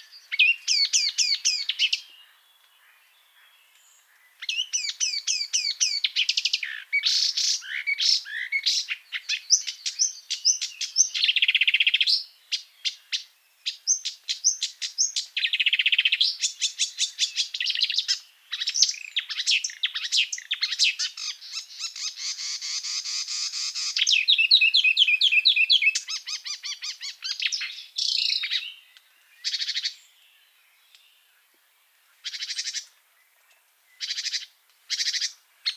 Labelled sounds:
Marsh Warbler (Acrocephalus palustris)